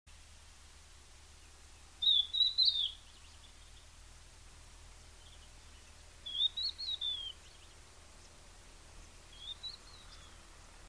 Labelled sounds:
Crested Lark (Galerida cristata)
- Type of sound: flight call
- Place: bollullos par del condado, huelva, andalucía, Spain
- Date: 2016-06-25
- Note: Grabado en un sector donde hay olivares y viñas de secano mezclados